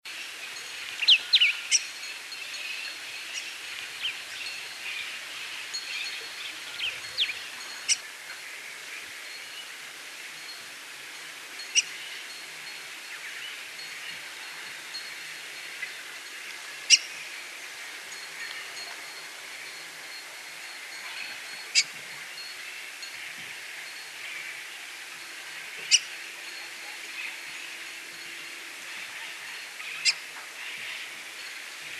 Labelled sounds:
Diuca Finch (Diuca diuca)
- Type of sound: subsong,call
- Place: Piedra Azul Alto, Puerto Montt, Llanquihue, Los Lagos, Chile
- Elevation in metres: 100
- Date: 2020-02-28 10:30
- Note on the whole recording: DCB 803-2